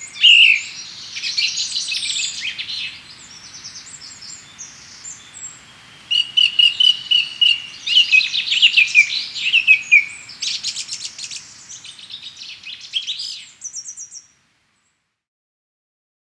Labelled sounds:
Song Thrush (Turdus philomelos)
- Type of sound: song